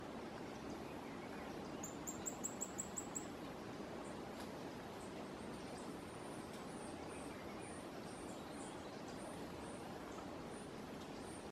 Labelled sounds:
Green-and-black Fruiteater (Pipreola riefferii)
- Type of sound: song
- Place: Salado/San Francisco, Putumayo, Colombia
- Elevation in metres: 2400
- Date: 2015-05-24 13:00
- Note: Observed specie is a male